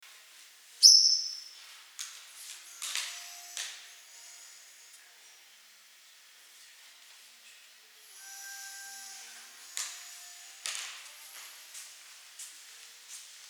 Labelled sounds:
Cape Wagtail (Motacilla capensis)
- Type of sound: call, flight call
- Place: Greater Hermanus, Overberg District Municipality, Western Cape, South Africa
- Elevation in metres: 150
- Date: 2018-07-29 15:05
- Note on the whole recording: This Cape Wagtail was actually calling from within the dining area at Grootbos Nature Reserve. The reverb is caused by the glass window near where the bird was calling